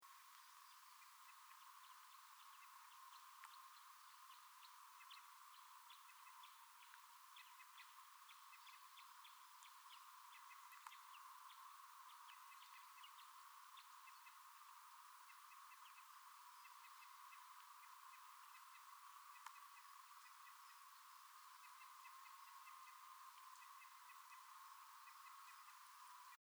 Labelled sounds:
Red Crossbill (Loxia curvirostra)
- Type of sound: call, flight call
- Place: Naturpark Stromberg-Heuchelberg, Baden-Württemberg, Germany
- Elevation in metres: 420
- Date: 2014-02-01 11:00
- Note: Type X excitement calls. Type C flight calls